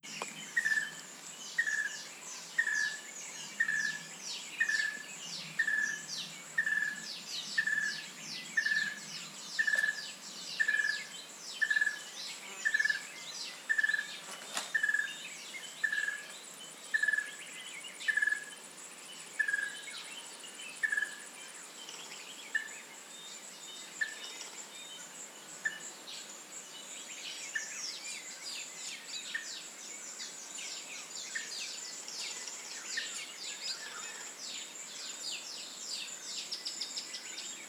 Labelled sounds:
Red-fronted Tinkerbird (Pogoniulus pusillus)
- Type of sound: call
- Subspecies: affinis
- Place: Maweni House, Kilifi, Kilifi County, Kenya
- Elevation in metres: 10
- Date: 2023-04-05 06:54